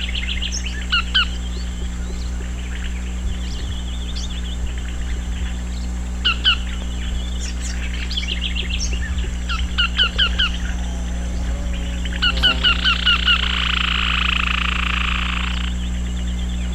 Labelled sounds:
Red-and-white Spinetail (Certhiaxis mustelinus)